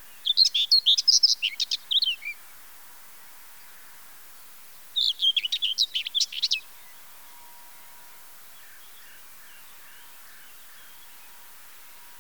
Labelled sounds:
Common Whitethroat (Curruca communis)
- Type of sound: song